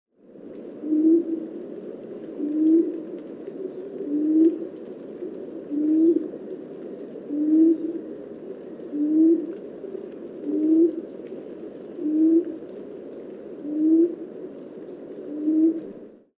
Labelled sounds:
Lemon Dove (Columba larvata)